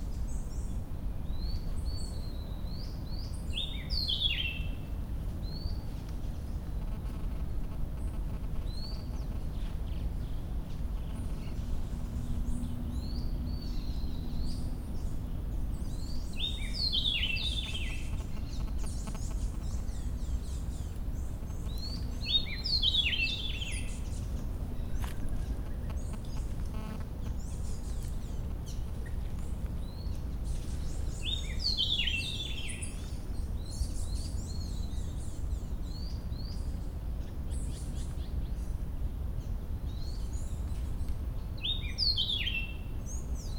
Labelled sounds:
Rufous-breasted Wren (Pheugopedius rutilus)